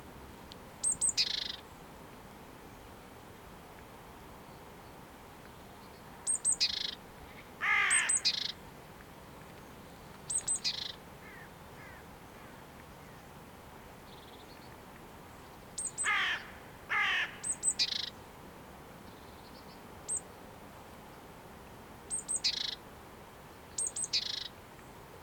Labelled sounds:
Great Tit (Parus major)
- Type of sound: call
- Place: Gemeinde Schlins (near Schnifis), Feldkirch, Vorarlberg, Austria
- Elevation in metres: 600
- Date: 2021-02-06 14:50